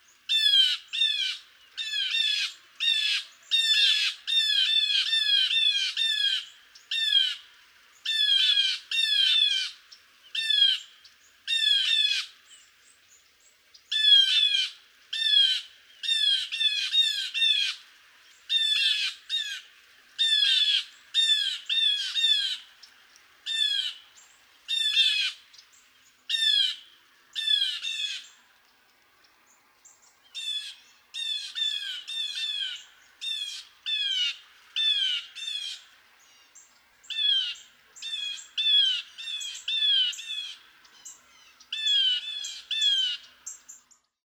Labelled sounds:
Blue Jay (Cyanocitta cristata)
- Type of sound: call